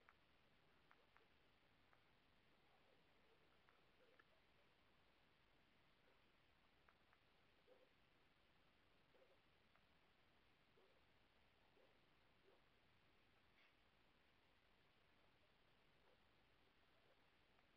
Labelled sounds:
Eurasian Eagle-Owl (Bubo bubo)